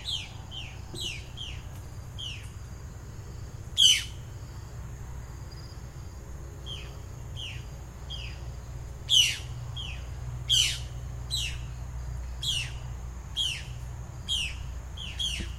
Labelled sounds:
Violaceous Jay (Cyanocorax violaceus)